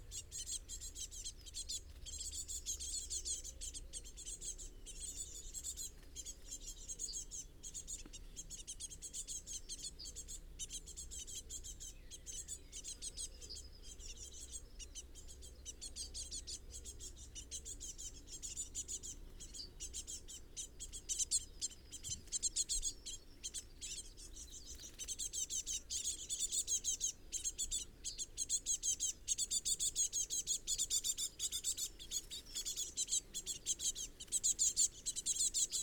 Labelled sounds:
Great Tit (Parus major)
- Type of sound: call